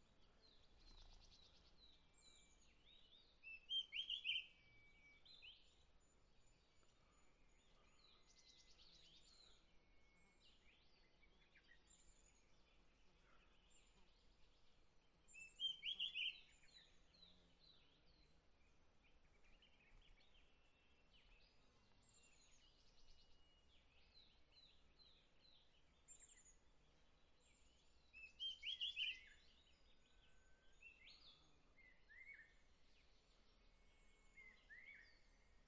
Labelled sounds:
Dusky Fulvetta (Schoeniparus brunneus)
- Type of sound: song